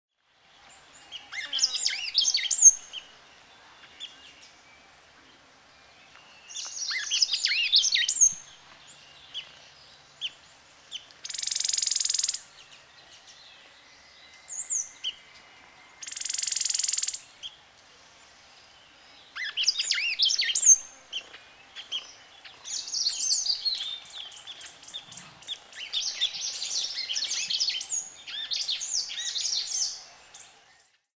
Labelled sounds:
Chestnut-crowned Sparrow-Weaver (Plocepasser superciliosus)
- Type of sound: call, song
- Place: Kiang West, Lower River, Gambia
- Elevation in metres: 40
- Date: 2018-06-22 09:15